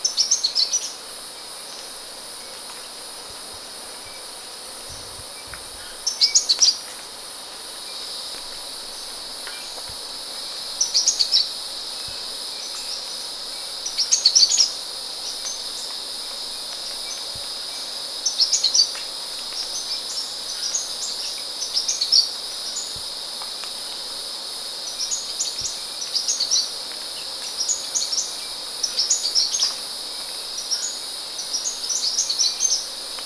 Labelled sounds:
Island Leaf Warbler (Phylloscopus poliocephalus)
- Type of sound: call